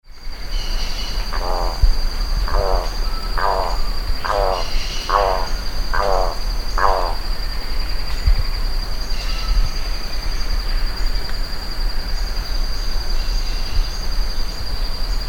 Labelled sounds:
Golden-collared Toucanet (Selenidera reinwardtii)
- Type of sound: song?
- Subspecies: langsdorffii
- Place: ARCC, Madre de Dios, Peru
- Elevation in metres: 150
- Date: 2009-07-28 08:20